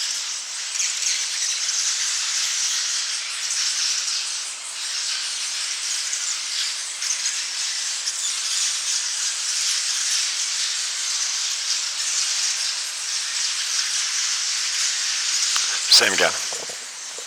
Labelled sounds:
Plume-toed Swiftlet (Collocalia affinis)